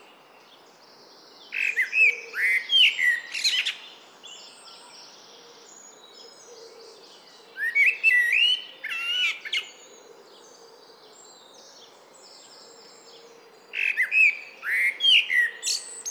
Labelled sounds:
Common Blackbird (Turdus merula)
- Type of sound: song
- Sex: male
- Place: Dunstall Wood, Wolverhampton, United Kingdom
- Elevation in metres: 130
- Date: 2022-04-18 06:10